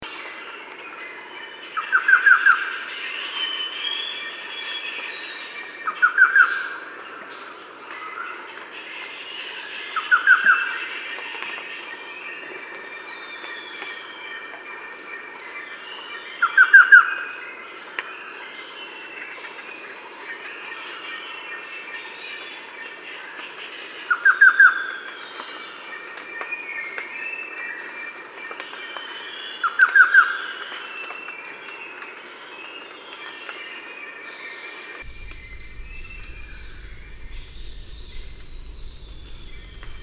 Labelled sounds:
Orange-breasted Trogon (Harpactes oreskios)
- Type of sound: song
- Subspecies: stellae
- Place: Cát Tiên National Park, Tân Phú, Dong Nai, Vietnam
- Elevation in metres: 140
- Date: 2017-02-05 07:05